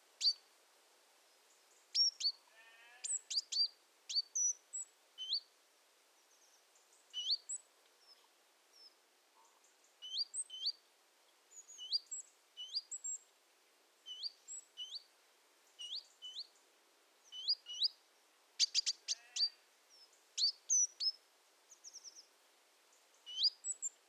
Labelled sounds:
Great Tit (Parus major)